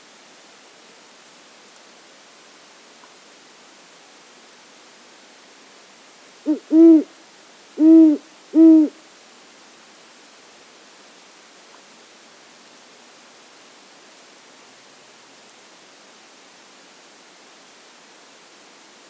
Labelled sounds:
Great Horned Owl (Bubo virginianus)
- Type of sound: song